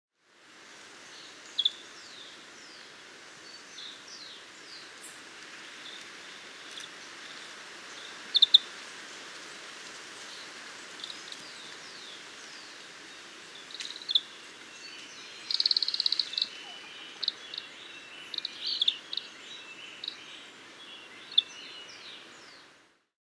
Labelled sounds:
Long-tailed Silky-flycatcher (Ptiliogonys caudatus)
- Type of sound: call
- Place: Sendero los Quetzales (Cerro Punta side), Panama
- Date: 2015-03-02 5:30